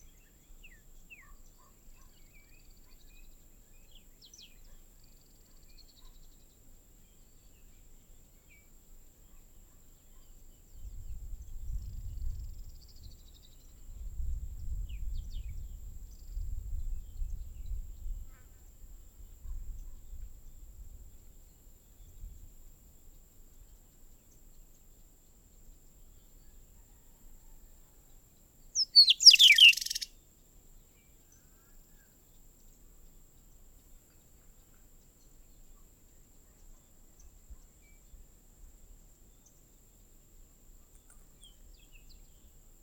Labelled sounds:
Eastern Meadowlark (Sturnella magna)